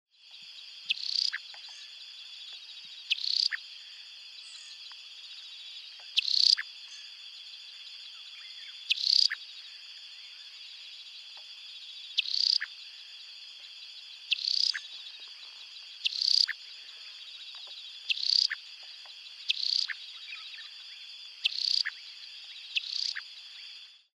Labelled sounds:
Croaking Cisticola (Cisticola natalensis)
- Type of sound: song
- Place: Mutinondo Wilderness area, Northern Province, Zambia
- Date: 2017-12-13 06:15